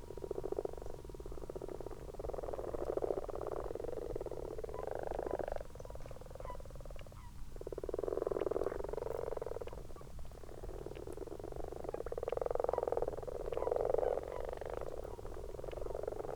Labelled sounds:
Common Frog (Rana temporaria)
- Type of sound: advertisement call